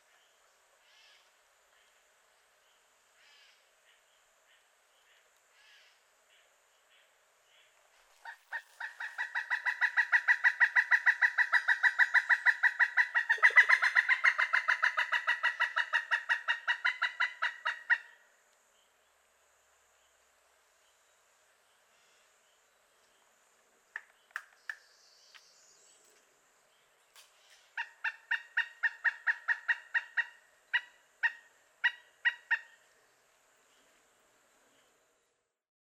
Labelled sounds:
Pileated Woodpecker (Dryocopus pileatus)
- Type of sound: call